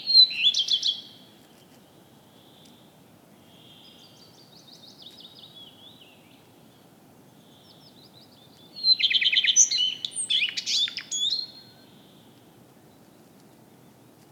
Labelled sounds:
Common Redstart (Phoenicurus phoenicurus)
- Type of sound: song